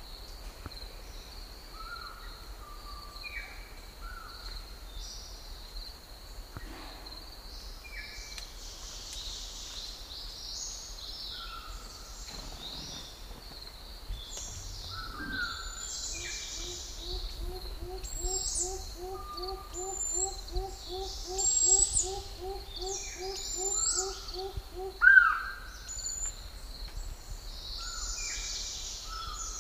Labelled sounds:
Sao Tome Scops Owl (Otus hartlaubi)
- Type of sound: song